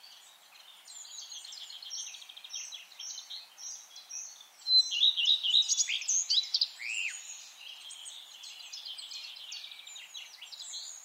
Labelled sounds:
Common Redstart (Phoenicurus phoenicurus)
- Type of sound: song